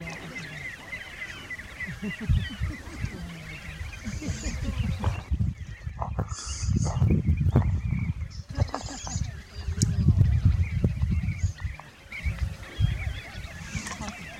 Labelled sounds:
Grey Hypocolius (Hypocolius ampelinus)
- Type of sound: call
- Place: Zone 73, Qatar
- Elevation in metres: 20
- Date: 2024-01-27 11:00
- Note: Flock of c50; mixed adult males/females and 1st-winter birds